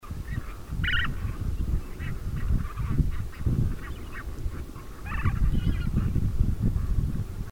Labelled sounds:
Lesser Flamingo (Phoeniconaias minor)
- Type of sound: call
- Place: Jamnagar, Gujarat, India
- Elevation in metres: 0
- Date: 2013-02-13 11:00